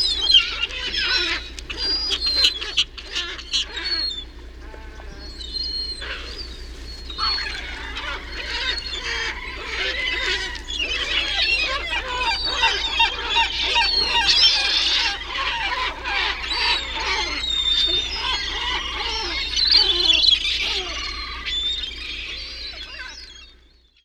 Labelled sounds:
European Herring Gull (Larus argentatus)
- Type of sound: song